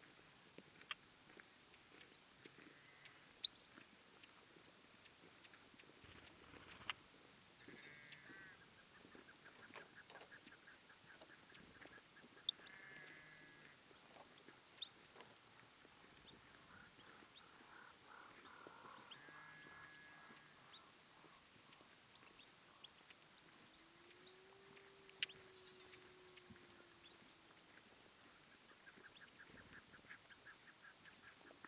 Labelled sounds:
Northern Wheatear (Oenanthe oenanthe)
- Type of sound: call